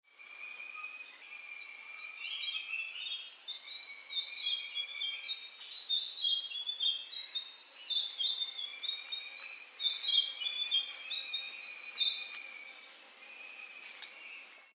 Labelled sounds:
Forest Robin (Stiphrornis erythrothorax)
- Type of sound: song
- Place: Kirimia, Semuliki National Park, Bundibugyo, Western Region, Uganda
- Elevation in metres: 700
- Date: 2015-03-09 08:06